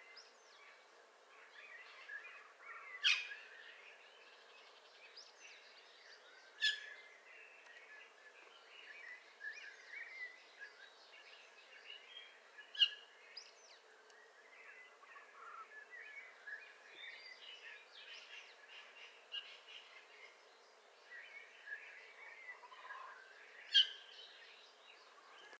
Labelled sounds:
Black-throated Magpie-Jay (Calocitta colliei)
- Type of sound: call